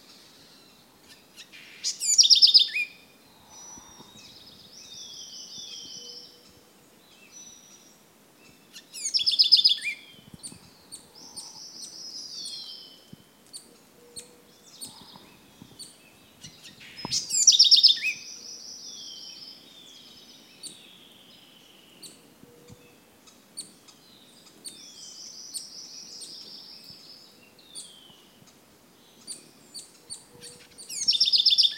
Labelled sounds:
House Wren (Troglodytes aedon)